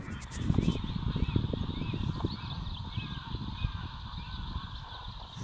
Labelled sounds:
Black Stork (Ciconia nigra)
- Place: Arrondissement de Lisieux (near Varaville), Calvados, Normandy, France
- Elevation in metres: 0
- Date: 2023-02-19 08:30
- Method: in the hand